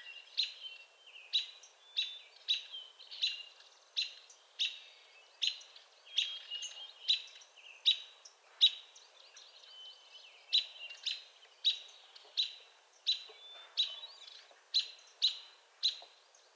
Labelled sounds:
American Robin (Turdus migratorius)
- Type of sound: call